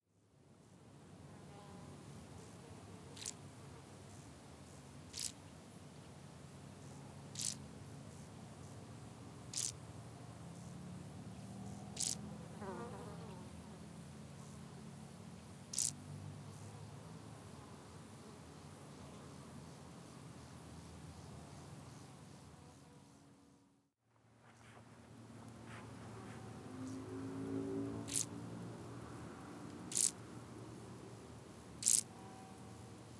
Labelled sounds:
Field Grasshopper (Chorthippus brunneus)
- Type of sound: calling song, song
- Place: Naturpark Stromberg-Heuchelberg, Baden-Württemberg, Germany
- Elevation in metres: 360
- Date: 2019-09-15 18:02
- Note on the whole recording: Naturschutzgebiet "Schützinger Spiegel". High-pass filter 75 Hz 48 dB, 400 Hz 6 dB. Volume + 10 db